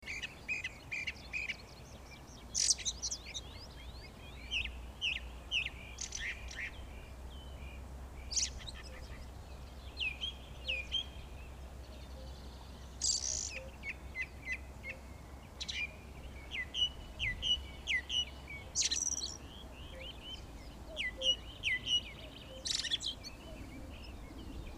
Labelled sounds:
Ring Ouzel (Turdus torquatus)
- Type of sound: song
- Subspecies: alpestris
- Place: Kanzelhöhe, Villach-Land District, Carinthia, Austria
- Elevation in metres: 1460
- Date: 2014-05-24 11:00